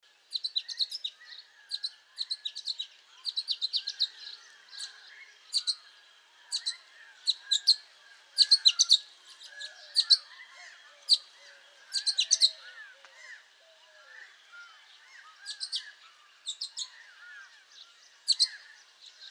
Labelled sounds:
House Finch (Haemorhous mexicanus)
- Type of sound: call
- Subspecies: sonoriensis
- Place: Alamos, Sonora, Mexico
- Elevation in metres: 300
- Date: 2018-05-14 11:49
- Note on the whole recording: vocalizations from a female-plumaged bird